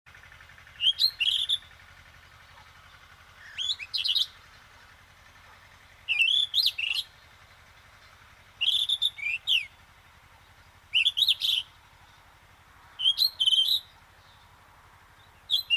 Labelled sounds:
Rufous-tailed Scrub Robin (Cercotrichas galactotes)
- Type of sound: flight song, song
- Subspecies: galactotes
- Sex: male
- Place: bollullos par del condado, huelva, andalucía, Spain
- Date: 2016-07-03
- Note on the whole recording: Parte 3 de 20. Sesión de canto 3 de un macho residente posado en un nogal. El hábitat consiste en una zona de olivos y viñas en secano